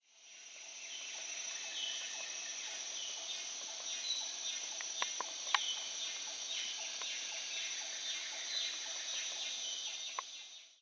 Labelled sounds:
Black-and-white Bulbul (Microtarsus melanoleucos)
- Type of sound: call
- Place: Seribu Riam, Murung Raya, Central Kalimantan, Indonesia
- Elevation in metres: 850
- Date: 2014-03-26 16:00